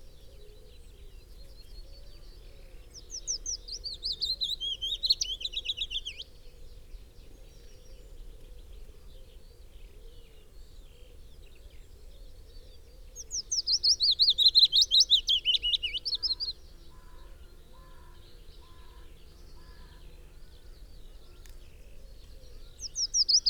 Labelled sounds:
Willow Warbler (Phylloscopus trochilus)
- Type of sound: song